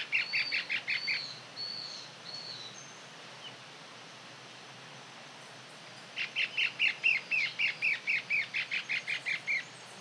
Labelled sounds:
Silvery-flanked Antwren (Myrmotherula luctuosa)